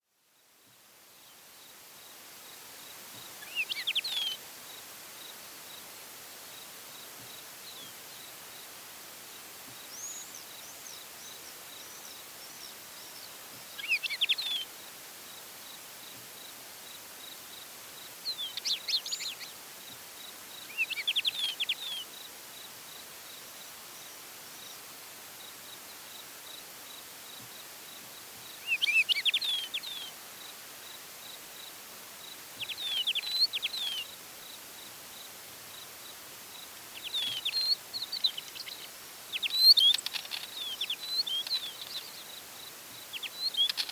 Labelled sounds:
Northern Wheatear (Oenanthe oenanthe)
- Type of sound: song
- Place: San Giacomo, TE, Italy
- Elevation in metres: 1100
- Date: 2017-05-05 18:00